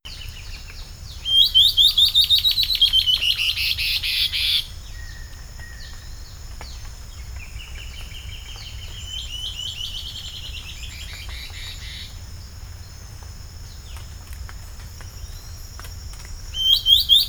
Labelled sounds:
Bicolored Antbird (Gymnopithys bicolor)
- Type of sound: song
- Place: Pipeline Road, Soberania National Park, Panama
- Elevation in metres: 70
- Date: 2017-12-17 06:34
- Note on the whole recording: A pair of Bicolored Antbirds responding to playback